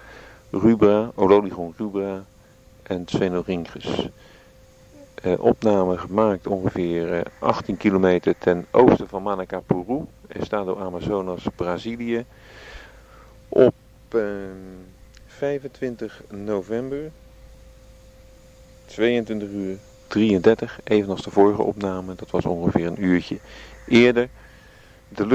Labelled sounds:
Boana raniceps